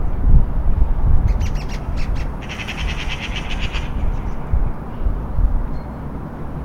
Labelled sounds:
Black-throated Thrush (Turdus atrogularis)
- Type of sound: call, flight call
- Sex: female
- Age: adult
- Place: Hoograven-Noord, Utrecht, Utrecht, Netherlands
- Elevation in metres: 0
- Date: 2021-02-13 17:41
- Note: Take off call, with Magpie calling